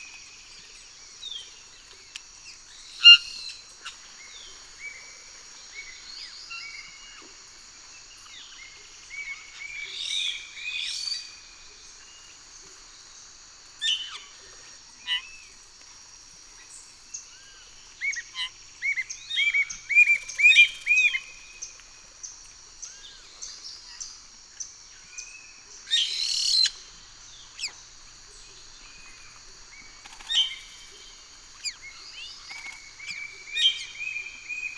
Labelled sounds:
Black-headed Parrot (Pionites melanocephalus)
- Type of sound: call